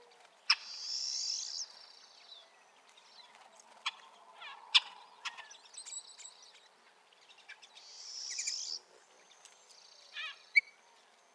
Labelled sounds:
Scott's Oriole (Icterus parisorum)
- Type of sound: call